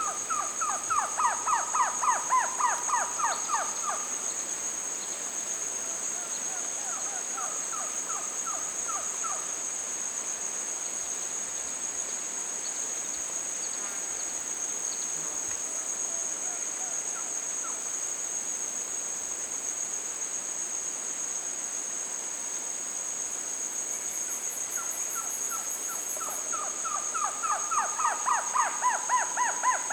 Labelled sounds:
Green-backed Trogon (Trogon viridis)
- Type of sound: song